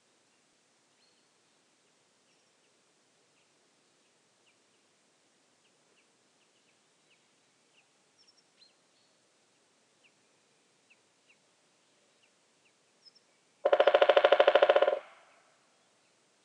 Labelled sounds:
Eurasian Three-toed Woodpecker (Picoides tridactylus)
- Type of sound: drumming